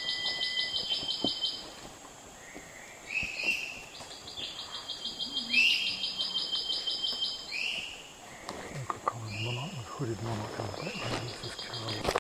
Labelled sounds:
Ochre-collared Monarch (Arses insularis)
- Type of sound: call